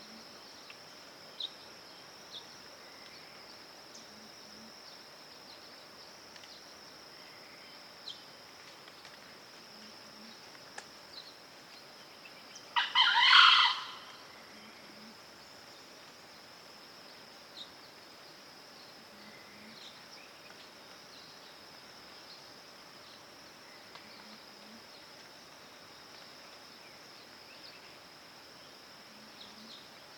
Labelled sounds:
Green Junglefowl (Gallus varius)
- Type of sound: call